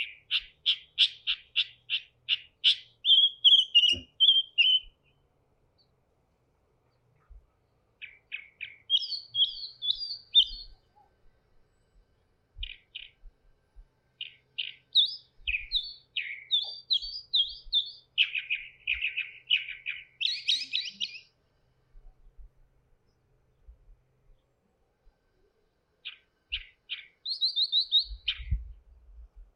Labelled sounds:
Patagonian Mockingbird (Mimus patagonicus)